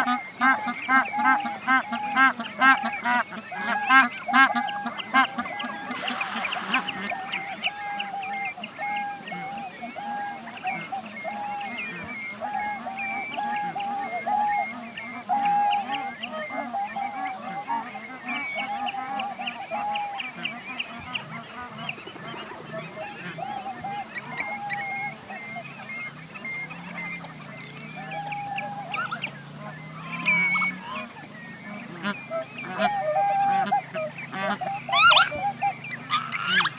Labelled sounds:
Bar-headed Goose (Anser indicus)
- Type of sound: call